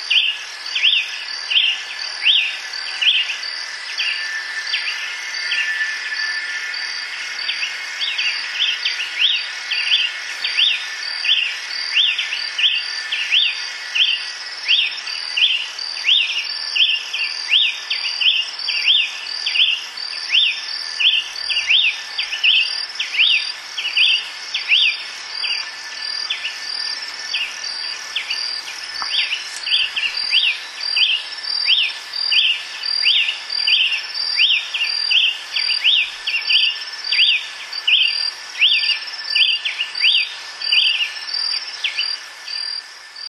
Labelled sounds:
Brazilian Tanager (Ramphocelus bresilia)